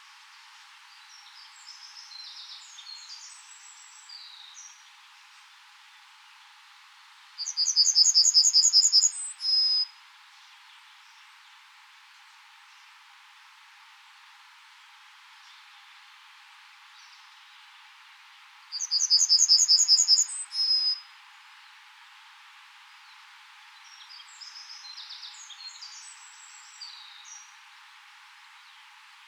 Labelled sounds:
Yellowhammer (Emberiza citrinella)
- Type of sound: song